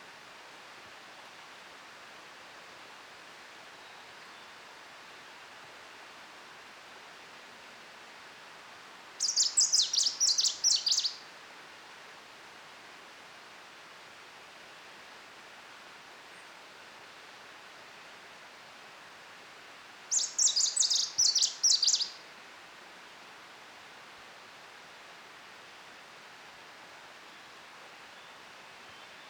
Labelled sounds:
Green Warbler (Phylloscopus nitidus)
- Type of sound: song